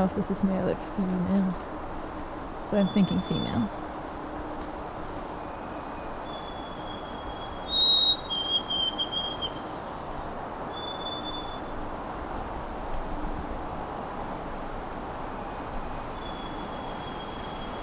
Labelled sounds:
White-throated Sparrow (Zonotrichia albicollis)
- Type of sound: song